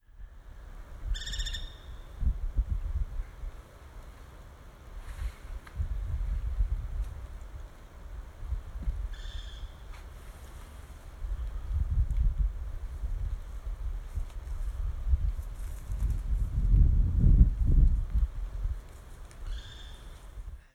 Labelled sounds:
Northern Hawk-Owl (Surnia ulula)
- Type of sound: alarm call
- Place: Stora Amundö, Gothenburg, Västra Götalands län, Sweden
- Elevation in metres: 20
- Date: 2020-02-01 17:10